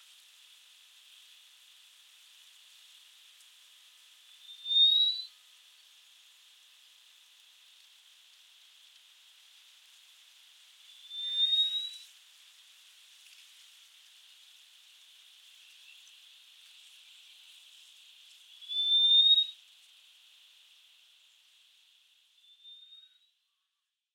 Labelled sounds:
Olive Whistler (Pachycephala olivacea)